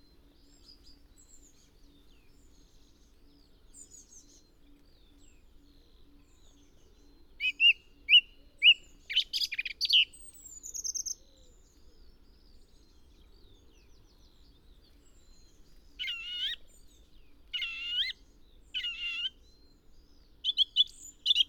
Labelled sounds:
Song Thrush (Turdus philomelos)
- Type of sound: song